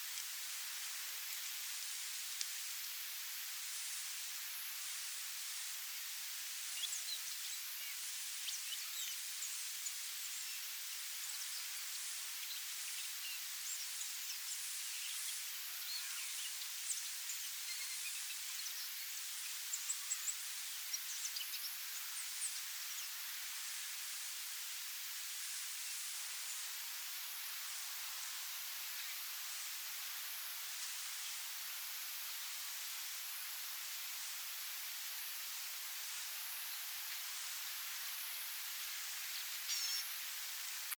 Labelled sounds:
Blue-grey Gnatcatcher (Polioptila caerulea)